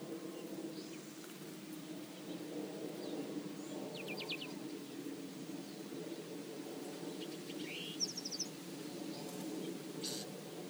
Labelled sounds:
Bewick's Wren (Thryomanes bewickii)